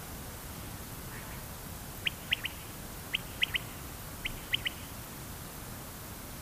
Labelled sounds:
Common Quail (Coturnix coturnix)
- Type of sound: call, flight call, nocturnal flight call
- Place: Filey, North Yorkshire, England, United Kingdom
- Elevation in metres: 40
- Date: 2022-05-09 00:47
- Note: Short version!